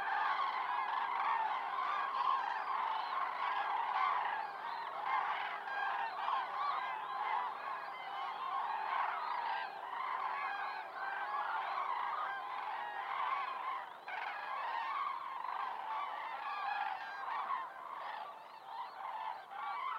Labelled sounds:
Common Crane (Grus grus)